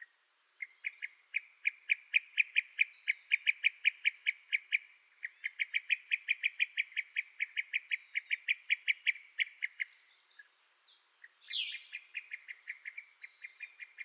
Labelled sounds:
Brown-crested Flycatcher (Myiarchus tyrannulus)
- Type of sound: call